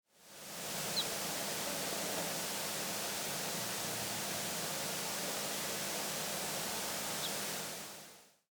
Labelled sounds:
Ortolan Bunting (Emberiza hortulana)
- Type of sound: nocturnal flight call
- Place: Cordes-sur-Ciel, Tarn, Occitanie, France
- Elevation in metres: 280
- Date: 2022-09-17 04:20
- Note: High-pass filtered. hd-p2 + clippy em272 + 30cm parabola